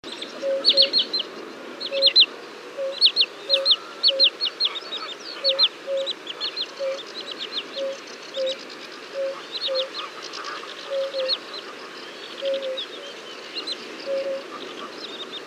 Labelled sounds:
Wood Sandpiper (Tringa glareola)
- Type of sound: call, flight call
- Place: Powiat łowicki, województwo łódzkie, Poland
- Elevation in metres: 80
- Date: 2021-07-19 16:00